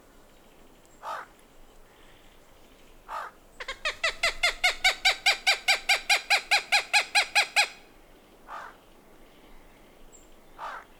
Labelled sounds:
Gundlach's Hawk (Accipiter gundlachi)
- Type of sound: call
- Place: Ciego de Avila, Cuba
- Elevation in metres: 10
- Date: 2013-04-14 10:21
- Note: This single call was clipped from the original recording; clip was made stereo with fade in/fade out; dense forest. There are 2 calls of the Cuban Green Woodpecker before and after the hawk's